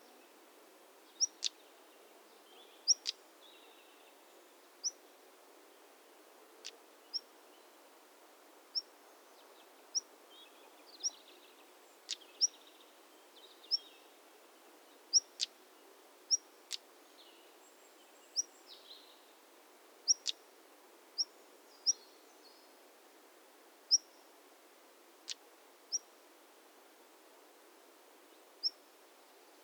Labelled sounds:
European Stonechat (Saxicola rubicola)